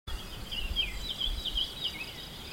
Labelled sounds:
Eurasian Blackcap (Sylvia atricapilla)
- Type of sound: song
- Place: Montecopiolo (near Lago Villagrande), Provincia di Pesaro e Urbino, Marche, Italy
- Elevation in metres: 1000
- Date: 2018-05-26 13:30